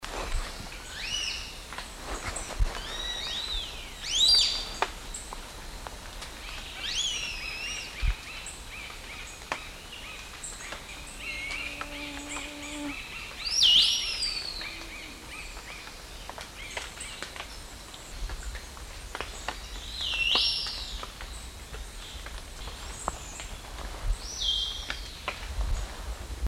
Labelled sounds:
Dusky Piha (Lipaugus fuscocinereus)
- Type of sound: song
- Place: Colombia Hacienda Las Cruces (Area La Ceja), Toche, Municipio Ibague, Tolima, Colombia
- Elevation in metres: 2500
- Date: 1998-06-20 15:00